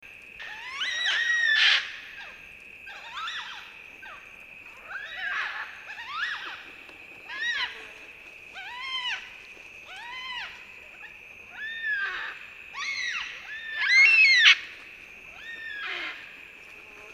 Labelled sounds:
Yellow-tailed Black Cockatoo (Zanda funerea)
- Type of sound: call
- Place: Bunyip State Park, Victoria, Australia
- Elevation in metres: 140
- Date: 2016-01-19 20:45
- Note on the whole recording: calls from a group of birds at a small communal roost in tall, fairly humid forest